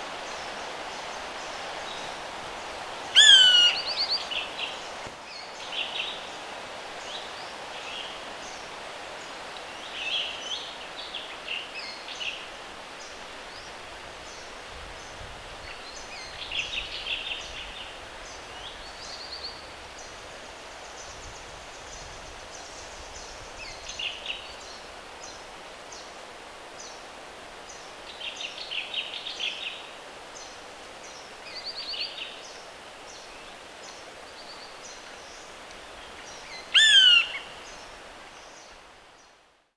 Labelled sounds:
Lesser Yellownape (Picus chlorolophus)
- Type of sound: call